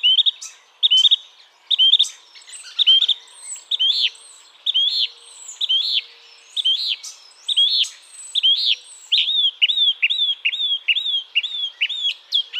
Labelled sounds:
Northern Mockingbird (Mimus polyglottos)
- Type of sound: song